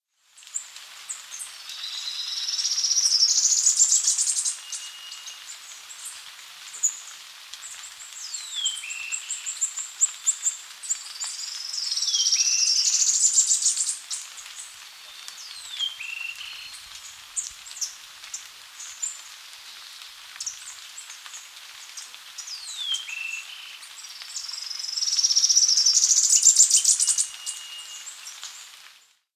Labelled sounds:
Three-striped Warbler (Basileuterus tristriatus)
- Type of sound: song
- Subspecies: tristriatus
- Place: Abra Patricia road, San Martín, Peru
- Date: 2007-12-30 11:30
- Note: ID certainty 100%. (Archiv. tape 523 side A track 210 seq. A)